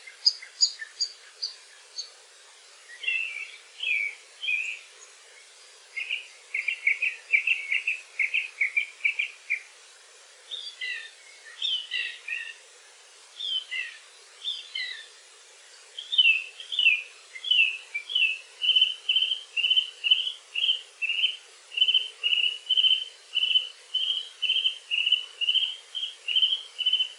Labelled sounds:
Song Thrush (Turdus philomelos)
- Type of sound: song